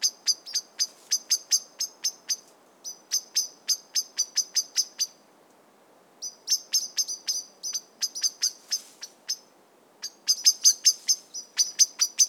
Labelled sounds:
Common Blackbird (Turdus merula)